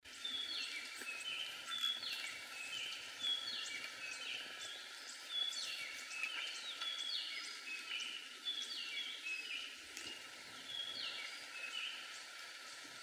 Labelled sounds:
Grey-breasted Wood Wren (Henicorhina leucophrys)